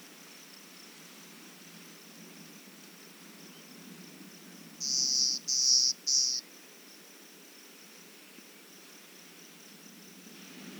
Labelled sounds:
Clay-colored Sparrow (Spizella pallida)
- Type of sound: song